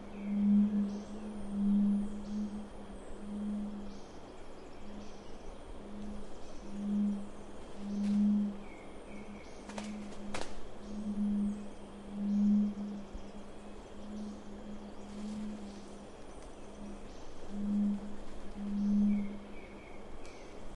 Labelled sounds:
Red-ruffed Fruitcrow (Pyroderus scutatus)
- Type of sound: song